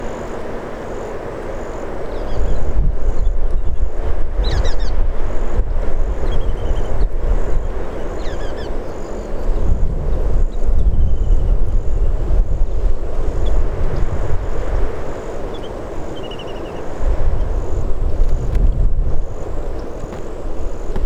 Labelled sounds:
Brown-headed Nuthatch (Sitta pusilla)
- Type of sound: call, song
- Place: Bald Point State Park, Saint Teresa, Franklin County, Florida, United States
- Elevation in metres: 10
- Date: 2024-01-06 13:00
- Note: Unmodified recording made on Blue Trail about a half hour and a half mile from where XC860792 was made of the same species. See that recording for more remarks. Just three birds present for the present recording